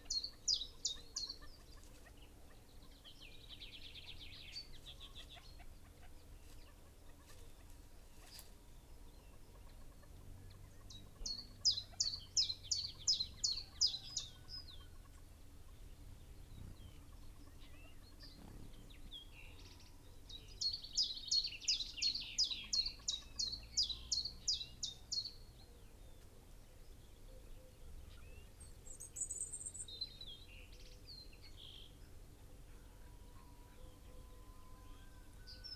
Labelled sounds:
Common Chiffchaff (Phylloscopus collybita)
- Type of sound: song